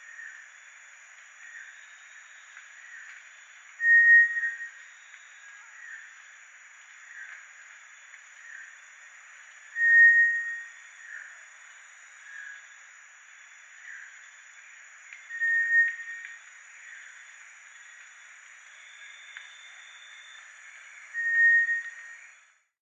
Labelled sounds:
Cinereous Tinamou (Crypturellus cinereus)
- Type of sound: song